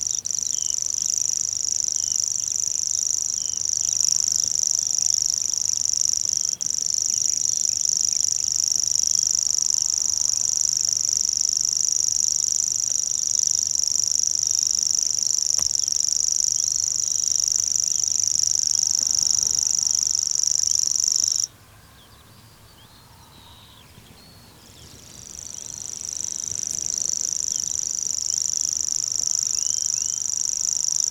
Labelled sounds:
Common Grasshopper Warbler (Locustella naevia)
- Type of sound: song